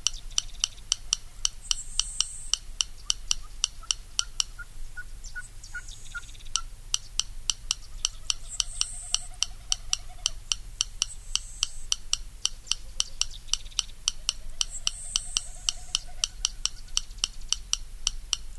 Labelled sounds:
Yellow Rail (Coturnicops noveboracensis)
- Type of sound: song